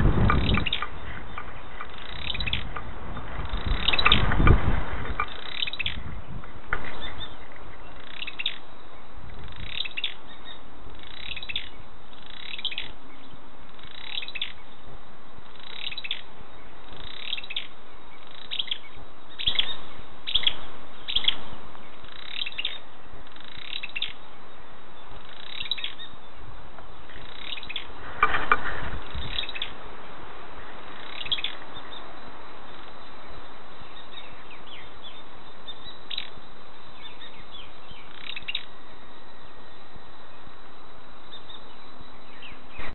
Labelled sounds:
Tawny-crowned Pygmy Tyrant (Euscarthmus meloryphus)
- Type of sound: song